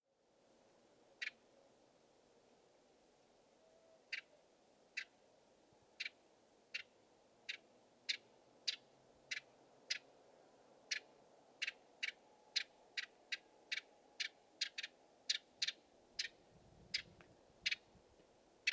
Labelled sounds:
Tristram's Warbler (Curruca deserticola)
- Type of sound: alarm call
- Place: Todra Gorge, Tineghir, Morocco
- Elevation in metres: 1500
- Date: 2014-02-22 16:09
- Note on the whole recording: alarm calls of an adult male